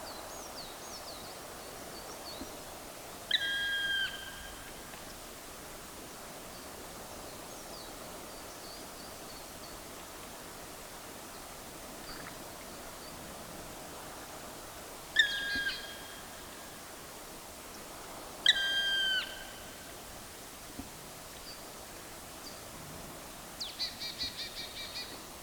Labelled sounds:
Black Woodpecker (Dryocopus martius)